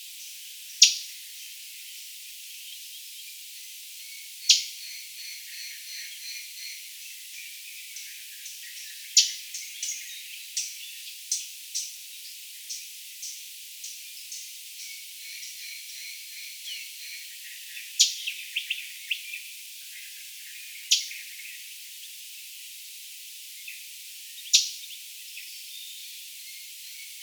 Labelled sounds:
Evergreen Forest Warbler (Bradypterus lopezi)
- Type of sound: call
- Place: Suni camp, Chita Forest, southern Udzungwa Scarp, Tanzania
- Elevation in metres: 1502
- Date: 2019-07-09 07:17